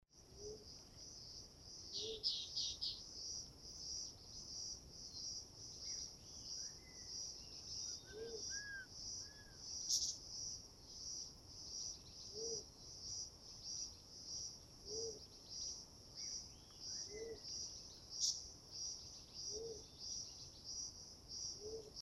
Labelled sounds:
Nepal Fulvetta (Alcippe nipalensis)
- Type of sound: call, song
- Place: Kechuperi, West Sikkim, Sikkim, India
- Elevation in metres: 2200
- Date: 2017-06-01 07:56